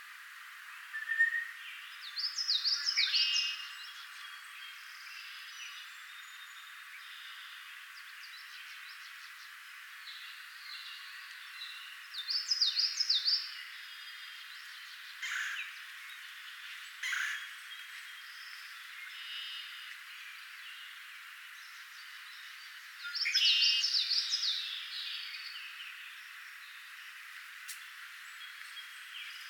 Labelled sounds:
Common Yellowthroat (Geothlypis trichas)
- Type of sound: song